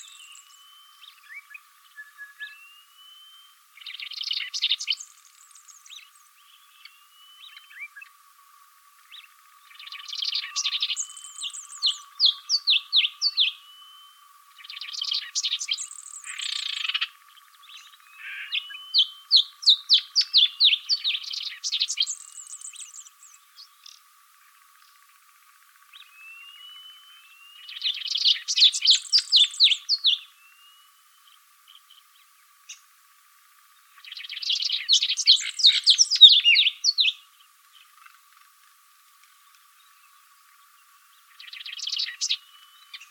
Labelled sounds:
Lark-like Bunting (Emberiza impetuani)